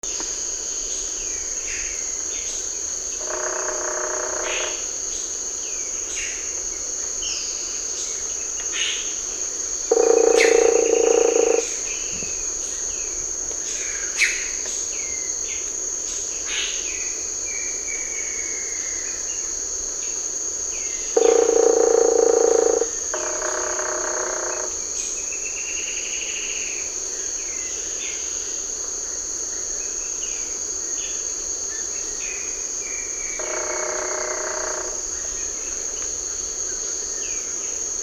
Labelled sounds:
Rufous-headed Woodpecker (Celeus spectabilis)
- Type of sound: drumming
- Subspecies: exsul
- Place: Villa Carmen Research Station, Peru
- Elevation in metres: 500
- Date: 2018-05-26 10:07